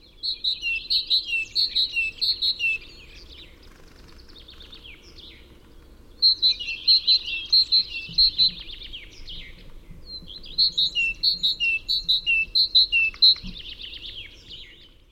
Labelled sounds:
Great Tit (Parus major)
- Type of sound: song
- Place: Lapinjärvi, Laukaa, Central Finland, Finland
- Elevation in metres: 90
- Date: 2007-05-11 06:30